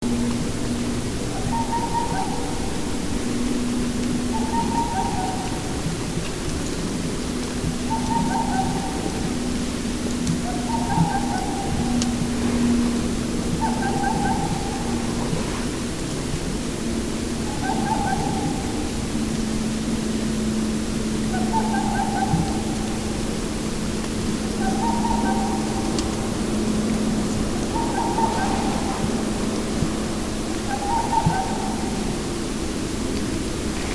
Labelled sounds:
Boreal Owl (Aegolius funereus)
- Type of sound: song
- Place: L' Auberson VD, Switzerland
- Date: 2007-04-14
- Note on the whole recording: bad quality recording but interesting song variant